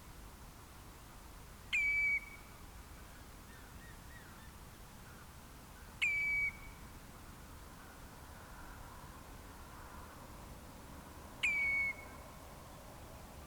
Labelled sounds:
Common Redshank (Tringa totanus)
- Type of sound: call